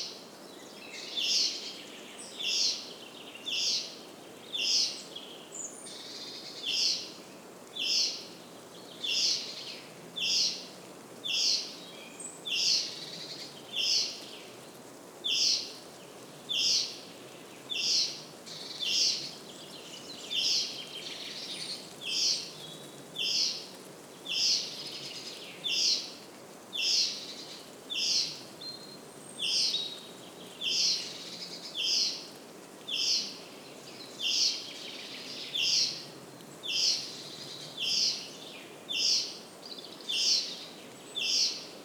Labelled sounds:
Common Chaffinch (Fringilla coelebs)
- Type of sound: call